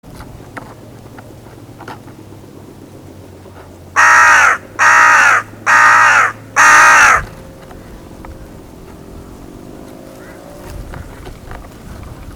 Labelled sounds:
Hooded Crow (Corvus cornix)
- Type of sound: call
- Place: Mumra, Ikryaninsky District, Astrakhan Oblast, Russian Federation
- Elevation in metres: -30
- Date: 2021-10-01 08:00